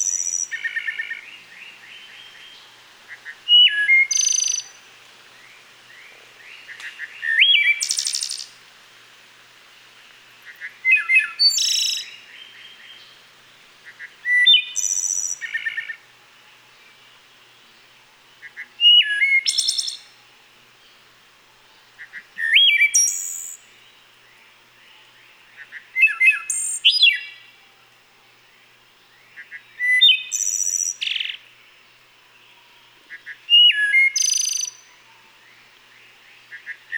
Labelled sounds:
Wood Thrush (Hylocichla mustelina)
- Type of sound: dawn song